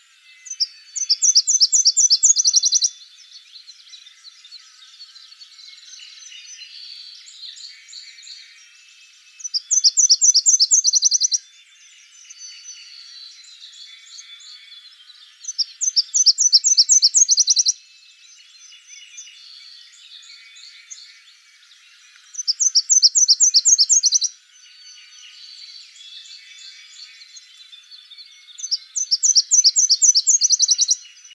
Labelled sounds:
Nashville Warbler (Leiothlypis ruficapilla)
- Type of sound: song